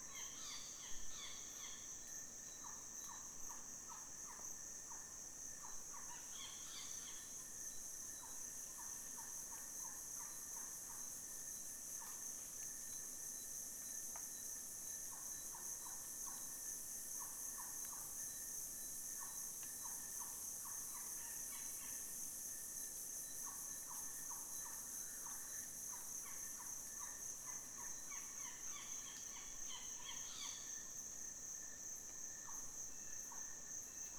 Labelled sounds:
Red-billed Dwarf Hornbill (Lophoceros camurus)
- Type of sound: subsong
- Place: Nki National Park near Ikwa bai, Cameroon
- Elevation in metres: 600
- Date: 2024-03-21 09:00